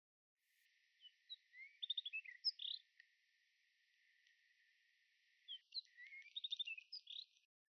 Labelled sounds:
Rufous Fieldwren (Calamanthus campestris)
- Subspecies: winiam
- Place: Kalbarri, Shire of Northampton, Western Australia, Australia
- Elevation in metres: 30
- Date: 2020-07-21 16:30